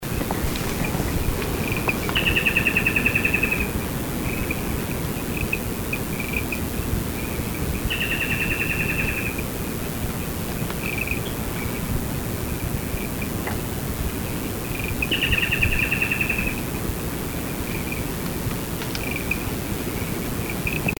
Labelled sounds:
Equatorial Antpitta (Grallaria saturata)
- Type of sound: alarm call
- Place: Carchi: Cerro Mongus, Ecuador
- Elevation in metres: 3500
- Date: 1992-03-22